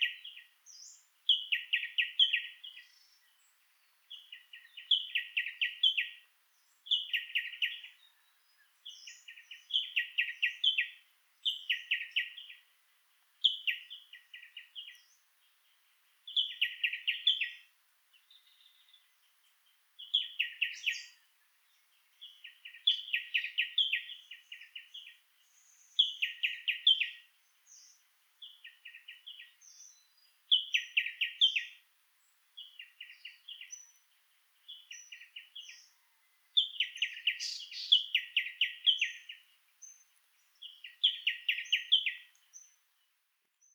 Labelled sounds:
Pin-striped Tit-Babbler (Mixornis gularis)
- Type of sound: song